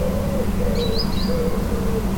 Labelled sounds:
Green Sandpiper (Tringa ochropus)
- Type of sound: flight call
- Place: Halmstad, Halmstad Municipality, Hallands län, Sweden
- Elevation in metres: 40
- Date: 2020-07-19 08:00